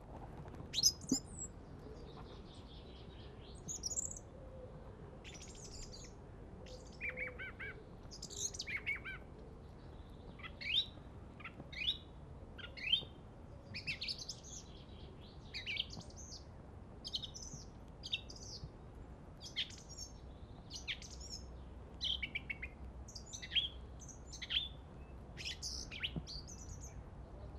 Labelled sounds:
Song Thrush (Turdus philomelos)
- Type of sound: song
- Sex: male
- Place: Mykolaiv, Mykolaivs'kyi district, L'vivs'ka oblast, Ukraine
- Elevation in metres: 280
- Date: 2023-03-19 09:30